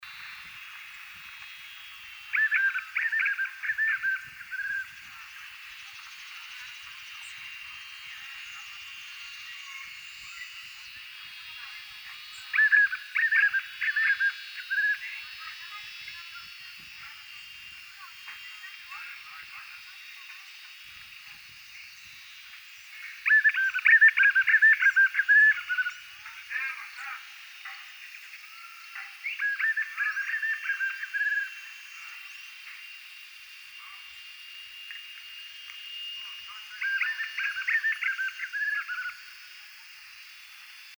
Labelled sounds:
White-eared Puffbird (Nystalus chacuru)
- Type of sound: call, duet
- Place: Serra da Bocaina, Bananal, São Paulo, Brazil
- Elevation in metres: 1200
- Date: 2016-02-14 16:51